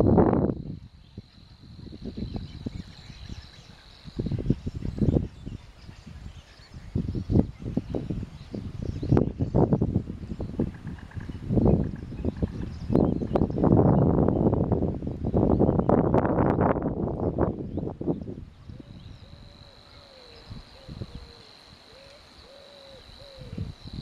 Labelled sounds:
Savi's Warbler (Locustella luscinioides)
- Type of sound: song